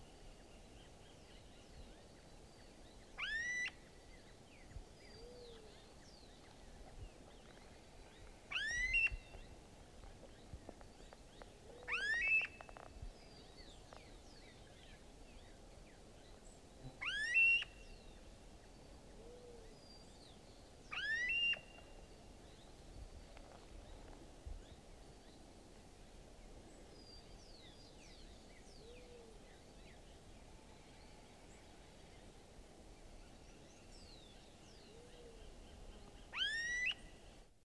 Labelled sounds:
Tolima Dove (Leptotila conoveri)
- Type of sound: song